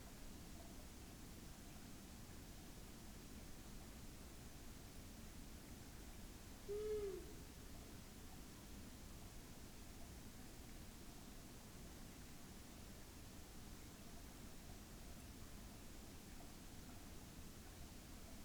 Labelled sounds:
Long-eared Owl (Asio otus)